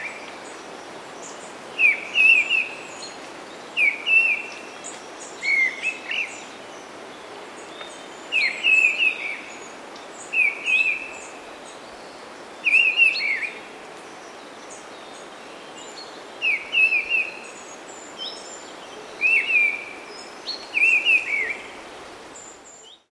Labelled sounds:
Mistle Thrush (Turdus viscivorus)
- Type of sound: song